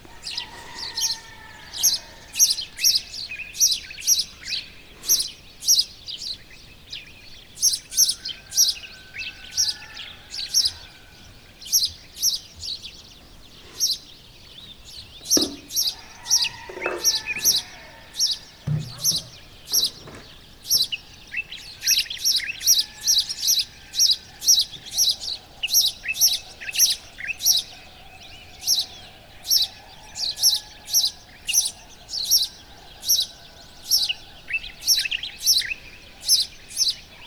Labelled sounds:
Spanish Sparrow (Passer hispaniolensis)
- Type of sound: call
- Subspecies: hispaniolensis
- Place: Sned (near As-Sanad), Sened, Gafsa Governorate, Tunisia
- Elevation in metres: 600
- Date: 2013-06-03 06:30